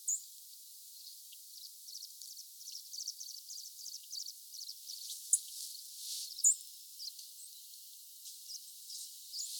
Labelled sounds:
Chipping Sparrow (Spizella passerina)
- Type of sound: flight call
- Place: Big Brook Park (near Marlboro), Monmouth County, New Jersey, United States
- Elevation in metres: 50
- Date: 2022-04-08 08:30